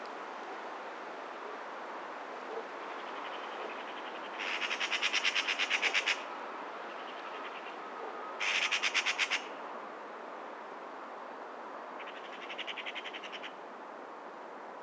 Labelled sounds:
Eurasian Magpie (Pica pica)
- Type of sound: call